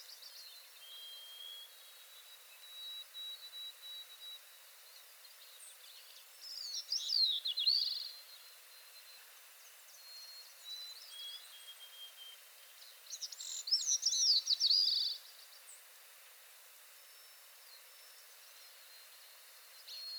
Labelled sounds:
Bicknell's Thrush (Catharus bicknelli)